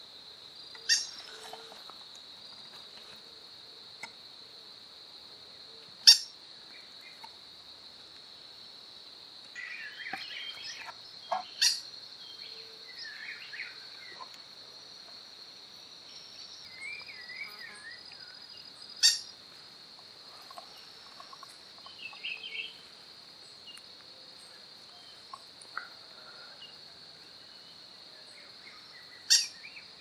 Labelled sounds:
Little Cuckoo (Coccycua minuta)
- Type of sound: call
- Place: Nerópolis, Goiás-Fundação Paulo de Tarso, Brazil
- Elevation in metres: 850
- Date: 2020-06-05 7:46